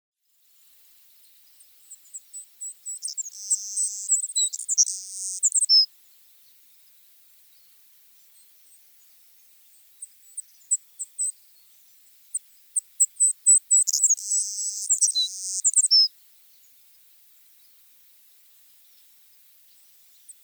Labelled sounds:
Savannah Sparrow (Passerculus sandwichensis)
- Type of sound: song
- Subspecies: beldingi
- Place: Tijuana Slough NWR, trail from south end of 5th street, Imperial Beach, California, United States
- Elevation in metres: 0
- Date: 2022-04-17 06:00